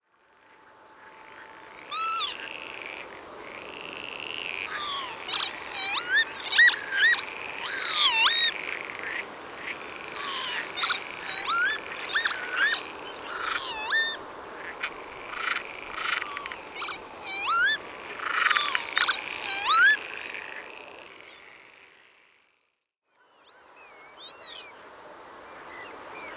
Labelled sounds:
Northern Lapwing (Vanellus vanellus)
- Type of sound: alarm call, flight call
- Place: Vo' Pindemonte, Isola della Scala, Verona, Veneto, Italy
- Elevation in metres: 30
- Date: 2013-05-05 11:30